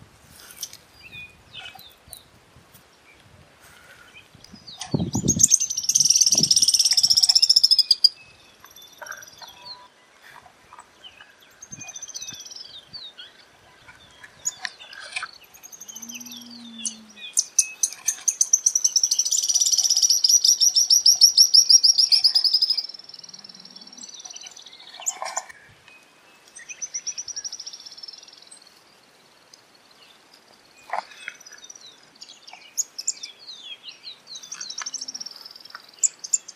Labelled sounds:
Stripe-crowned Spinetail (Cranioleuca pyrrhophia)
- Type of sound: song
- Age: adult
- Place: Parque Estadual do Esphinillo Barra do Quaraí, Brazil
- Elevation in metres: 70
- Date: 2021-11-03 16:51